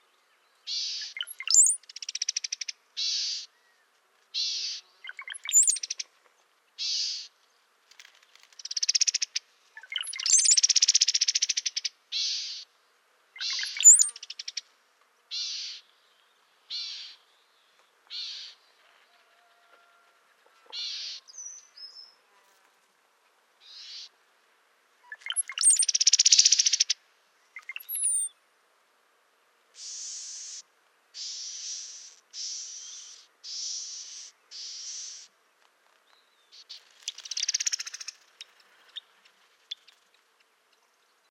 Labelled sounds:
Brown-headed Cowbird (Molothrus ater)